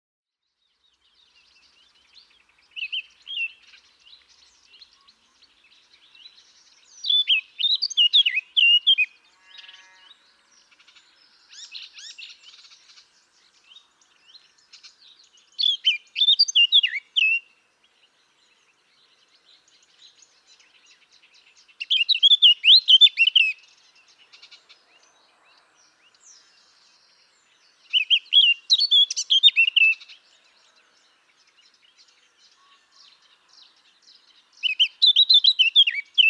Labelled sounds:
Eurasian Blackcap (Sylvia atricapilla)
- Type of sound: song
- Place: Mechels Broek, Mechelen, Antwerpen, Belgium
- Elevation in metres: 0
- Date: 2020-05-31 07:10